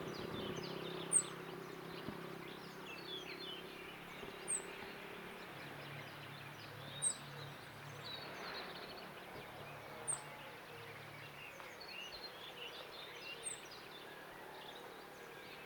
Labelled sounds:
Rock Bunting (Emberiza cia)
- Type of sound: call
- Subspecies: cia
- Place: Oukaimeden, Al Haouz, Marrakesh-Safi, Morocco
- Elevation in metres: 2600
- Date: 2022-03-04 09:00
- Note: call from ground